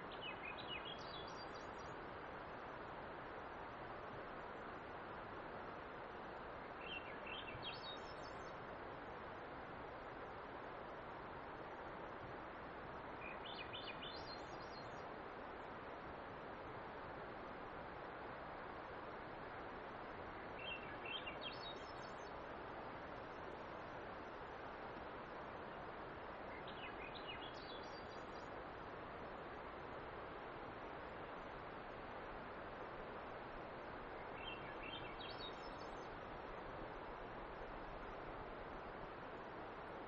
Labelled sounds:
Swainson's Thrush (Catharus ustulatus)
- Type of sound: song